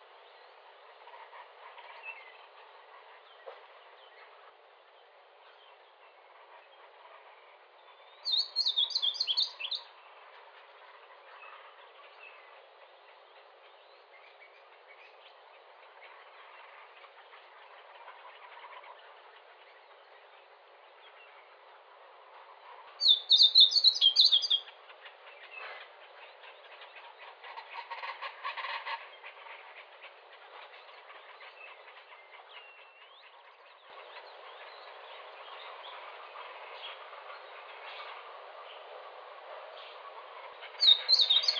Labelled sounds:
Blue Bunting (Cyanocompsa parellina)
- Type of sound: song